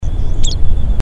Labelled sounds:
Yellowish Pipit (Anthus lutescens)
- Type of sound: call
- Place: Parque Nove de Julho, São Paulo, São Paulo, Brazil
- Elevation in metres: 750
- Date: 2010-09-14 17:00